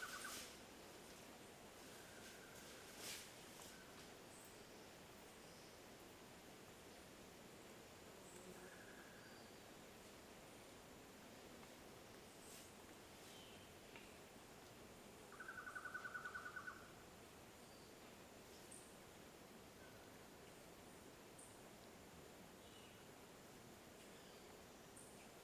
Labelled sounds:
Lance-tailed Manakin (Chiroxiphia lanceolata)